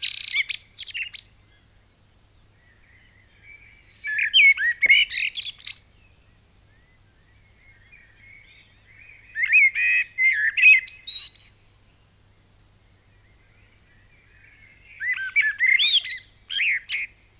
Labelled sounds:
Common Blackbird (Turdus merula)